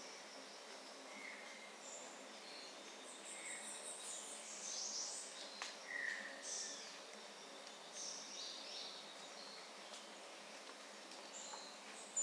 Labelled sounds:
Sharpbill (Oxyruncus cristatus)
- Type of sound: song